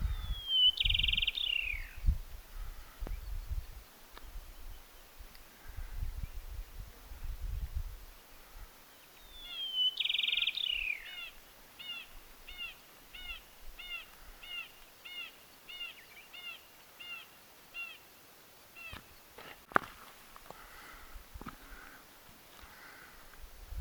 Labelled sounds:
African Rock Pipit (Anthus crenatus)
- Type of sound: song